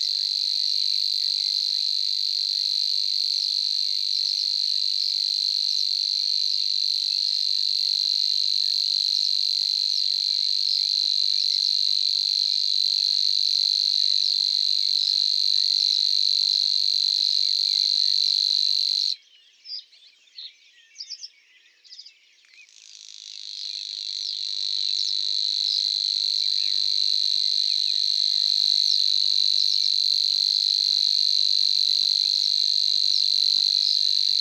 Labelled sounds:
Savi's Warbler (Locustella luscinioides)
- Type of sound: song